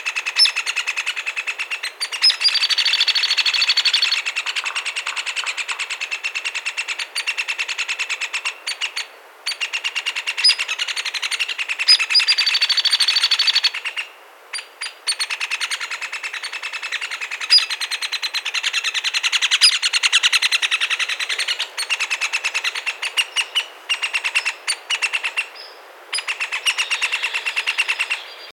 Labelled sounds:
Hairy Woodpecker (Leuconotopicus villosus)
- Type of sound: call